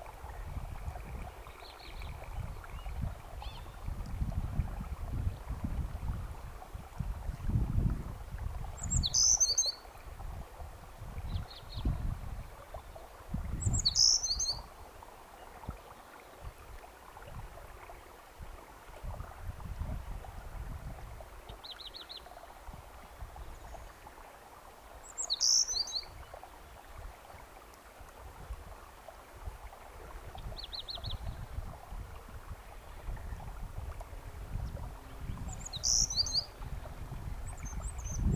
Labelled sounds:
Kozlov's Accentor (Prunella koslowi)
- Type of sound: song